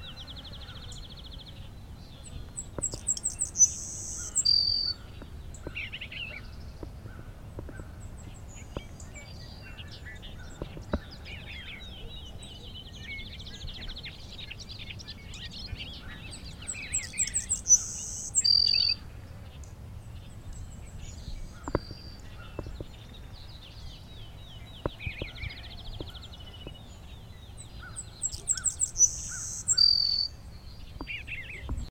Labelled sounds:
Savannah Sparrow (Passerculus sandwichensis)
- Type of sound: song